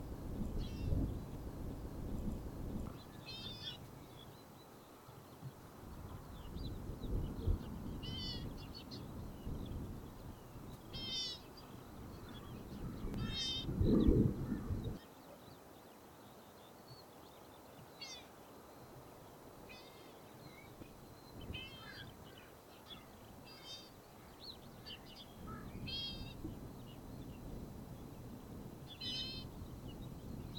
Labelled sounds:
Great Grey Shrike (Lanius excubitor)
- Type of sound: call
- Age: adult
- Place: Genas, Rhône, Auvergne-Rhône-Alpes, France
- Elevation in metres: 220
- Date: 2021-02-20 09:00